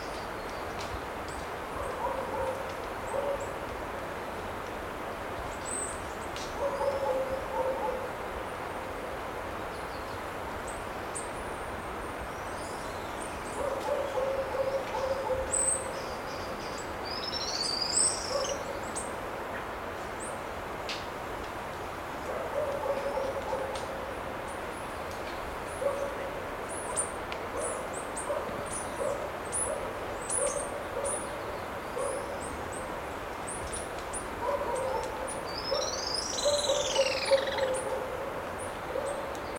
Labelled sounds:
White-banded Tyrannulet (Mecocerculus stictopterus)
- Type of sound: call?